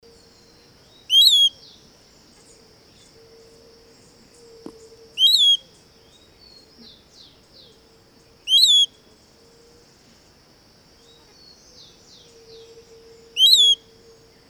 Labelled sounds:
Piratic Flycatcher (Legatus leucophaius)
- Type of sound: song
- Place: Fazenda Colorado, Londrina - PR, Brazil
- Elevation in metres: 500
- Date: 2014-10-16 08:17